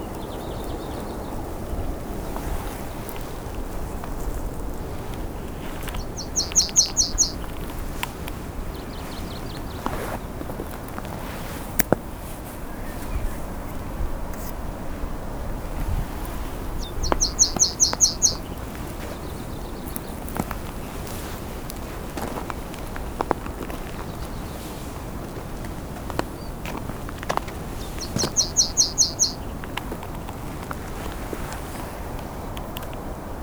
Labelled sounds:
White-capped Bunting (Emberiza stewarti)
- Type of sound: song